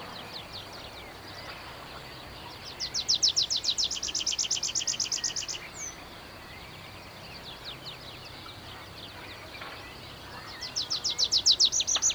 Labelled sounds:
Tree Pipit (Anthus trivialis)
- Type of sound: song